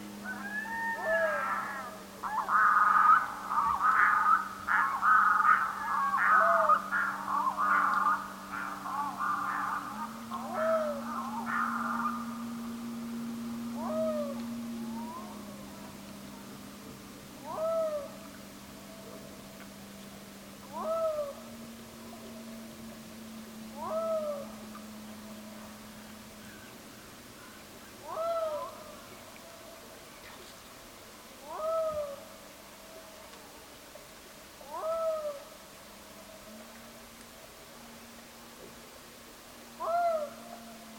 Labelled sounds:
Red-throated Loon (Gavia stellata)